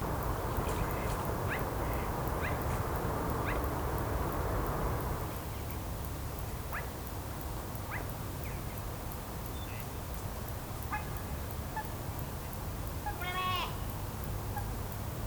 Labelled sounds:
Mute Swan (Cygnus olor)
- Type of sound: call
- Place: Le Mesnil-Saint-Denis, Yvelines, Île-de-France, France
- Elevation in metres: 170
- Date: 2020-12-07 22:00